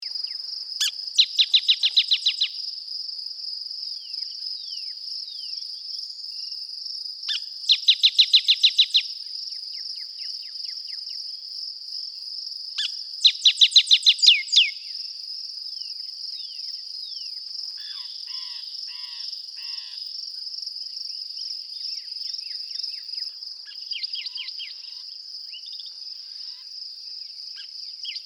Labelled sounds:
Canyon Towhee (Melozone fusca)
- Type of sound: dawn song
- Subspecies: mesoleuca
- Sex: male
- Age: adult
- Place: Happy Camp Canyon, Dos Cabezas Mtns., Cochise County, Arizona, United States
- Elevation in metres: 1200
- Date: 2020-07-27 04:57
- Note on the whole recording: not seen; close, then moved farther away; song at dawn; first of two singing birds recorded, the other XC700576